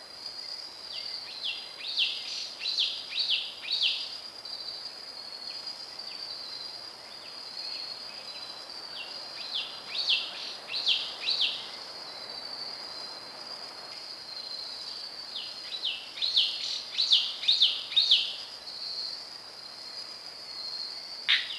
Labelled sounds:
Yellow-green Grosbeak (Caryothraustes canadensis)
- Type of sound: dawn song